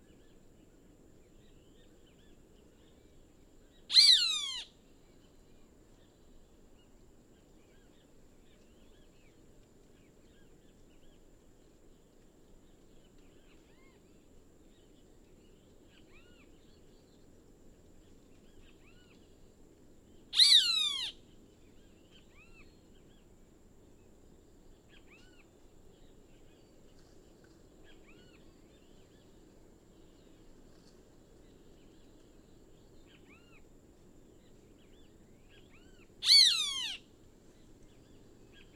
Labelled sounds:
Roadside Hawk (Rupornis magnirostris)
- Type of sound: song